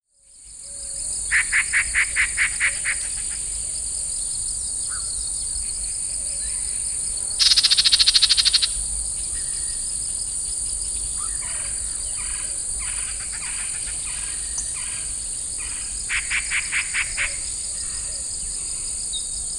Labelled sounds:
Yellow-breasted Chat (Icteria virens)
- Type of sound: song
- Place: San Pedro House, Sierra Vista, Cochise County, Arizona, United States
- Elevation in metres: 1200
- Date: 2017-07-15 10:00
- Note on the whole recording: Natural song unfiltered